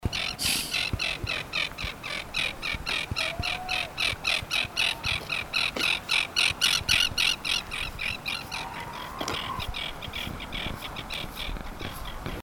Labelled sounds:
Antarctic Tern (Sterna vittata)
- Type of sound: song
- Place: Grytviken, South Georgia, Antarctica
- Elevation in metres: 0
- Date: 2016-04-01 10:30